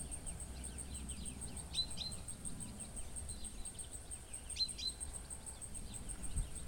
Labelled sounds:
Common Chaffinch (Fringilla coelebs)
- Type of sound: call
- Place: Alt Camp (near El Pla de Santa Maria), Tarragona, Catalunya, Spain
- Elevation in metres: 320
- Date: 2020-08-14 11:30